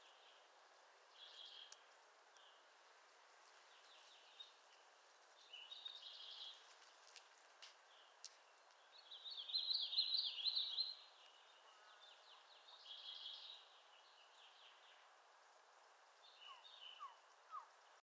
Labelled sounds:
Mountain Trogon (Trogon mexicanus)